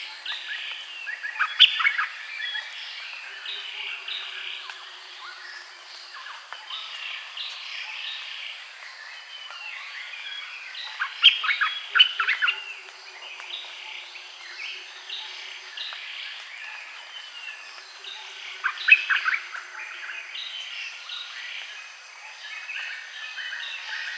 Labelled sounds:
Stripe-throated Bulbul (Pycnonotus finlaysoni)